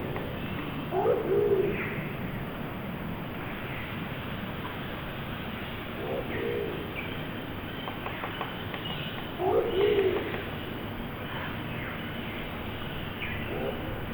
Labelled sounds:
Green Imperial Pigeon (Ducula aenea)
- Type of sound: song
- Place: Manipur NP (aka Mt Harriet) - along road to summit, India
- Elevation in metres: 360
- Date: 2022-03-14 07:59